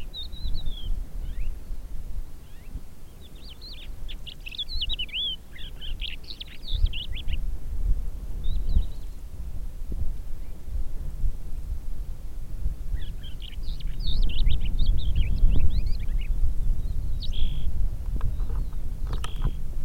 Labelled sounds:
Crested Lark (Galerida cristata)
- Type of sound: song